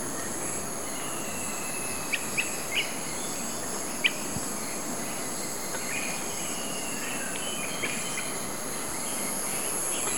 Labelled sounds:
Blue-throated Bee-eater (Merops viridis)
- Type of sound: flight call
- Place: Lodge area. Taman Negara, Pahang, Malaysia
- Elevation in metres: 100
- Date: 2019-10-22 17:30
- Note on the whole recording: several individuals hawking insects